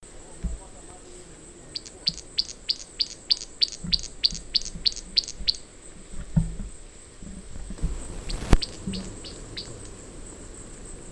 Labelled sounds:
Green-backed Camaroptera (Camaroptera brachyura)
- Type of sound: song
- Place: Arabuko-Sokoke Forest, Kilifi County, Kenya
- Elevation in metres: 20
- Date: 2022-11-25 10:00
- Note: Apalis?